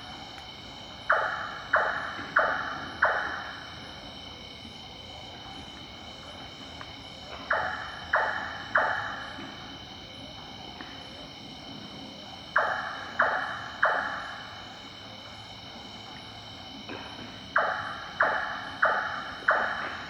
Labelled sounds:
Large-tailed Nightjar (Caprimulgus macrurus)
- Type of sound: song